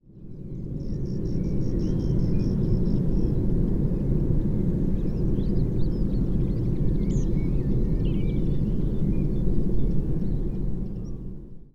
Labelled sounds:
Tree Pipit (Anthus trivialis)
- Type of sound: flight call
- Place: Bonchurch Down (near Ventnor), Isle of Wight, England, United Kingdom
- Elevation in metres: 160
- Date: 2022-04-10 07:00